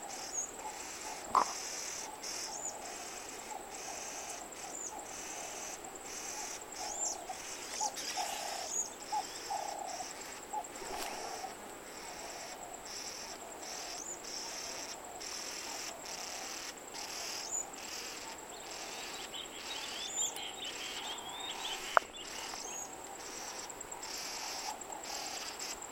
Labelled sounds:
White-breasted Cuckooshrike (Ceblepyris pectoralis)